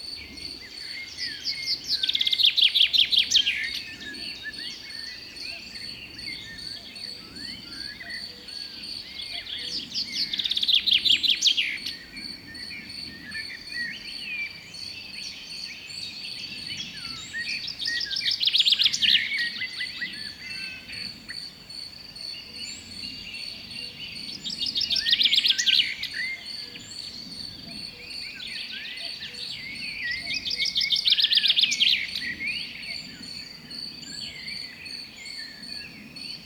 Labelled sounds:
Common Chaffinch (Fringilla coelebs)
- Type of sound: song